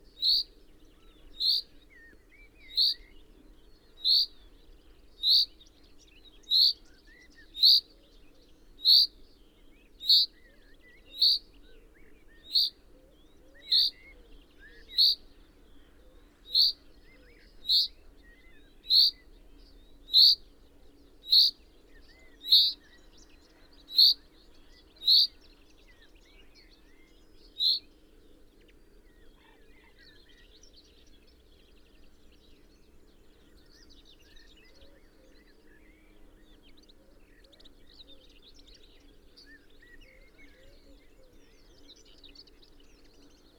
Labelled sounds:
Common Chaffinch (Fringilla coelebs)
- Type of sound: call
- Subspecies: coelebs
- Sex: male
- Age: adult
- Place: Ryedale District (near Helperthorpe), North Yorkshire, England, United Kingdom
- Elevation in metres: 80
- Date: 2022-05-28 06:05